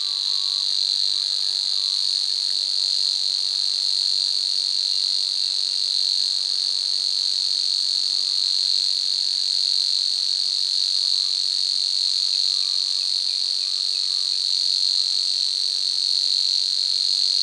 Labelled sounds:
Savi's Warbler (Locustella luscinioides)
- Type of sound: call, song
- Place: Gif-sur-Yvette, Essonne, Île-de-France, France
- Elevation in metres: 70
- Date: 2020-05-29 09:00